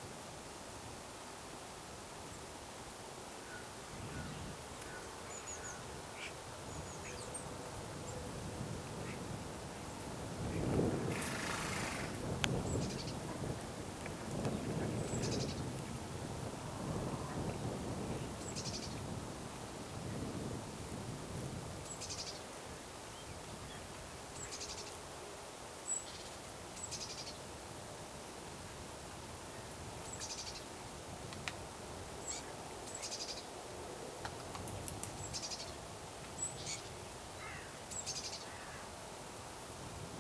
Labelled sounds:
Common Starling (Sturnus vulgaris)